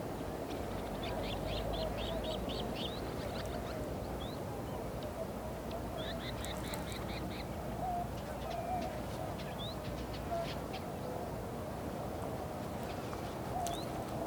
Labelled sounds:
Scissor-tailed Kite (Chelictinia riocourii)